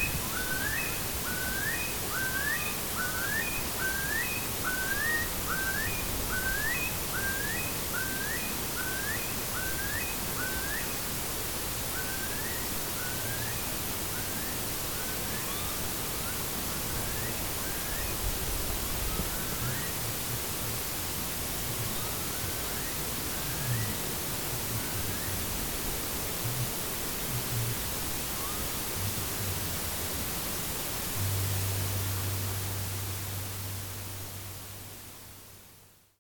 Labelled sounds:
Eurasian Curlew (Numenius arquata)
- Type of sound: nocturnal flight call